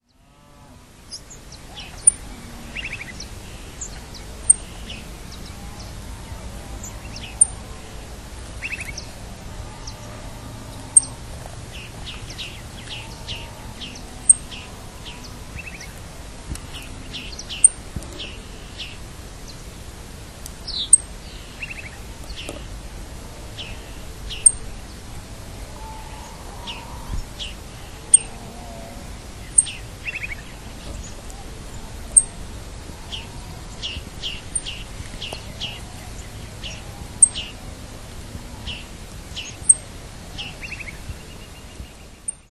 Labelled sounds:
Upland Sandpiper (Bartramia longicauda)
- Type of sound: song
- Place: Puntas de Valentín, Departamento de Salto, Uruguay
- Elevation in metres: 120
- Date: 2019-02-05 07:00